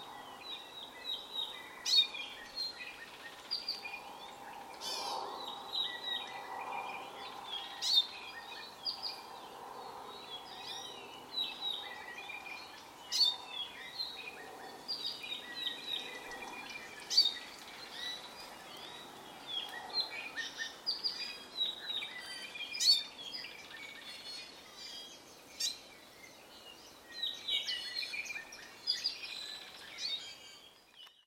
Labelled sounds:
Hawaii Creeper (Loxops mana)
- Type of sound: call